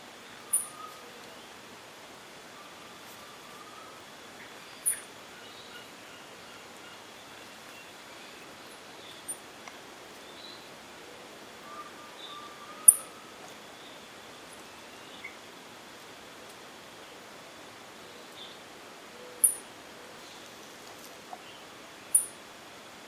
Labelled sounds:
Pectoral Sparrow (Arremon taciturnus)
- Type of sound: call
- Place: Taquaral de Goiás, Taquaral de Goiás, Goiás, Brazil
- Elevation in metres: 750
- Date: 2022-06-26 7:22